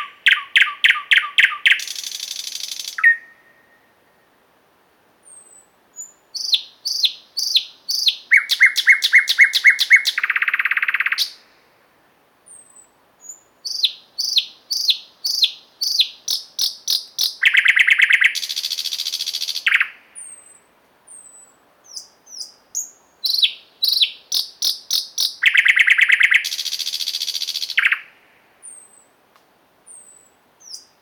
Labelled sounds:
Thrush Nightingale (Luscinia luscinia)
- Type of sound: song